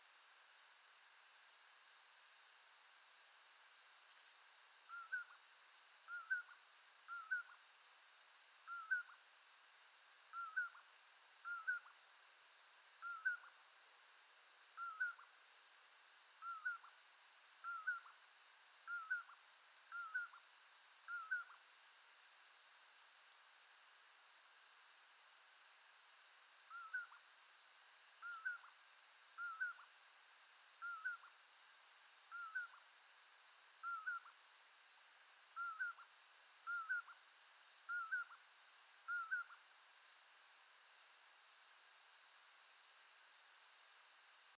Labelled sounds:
Common Poorwill (Phalaenoptilus nuttallii)
- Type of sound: song